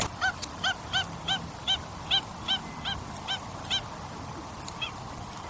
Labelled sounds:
Pied Stilt (Himantopus leucocephalus)
- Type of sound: alarm call
- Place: Dyers Lagoon, Laidley, Australia
- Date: 2009-07-12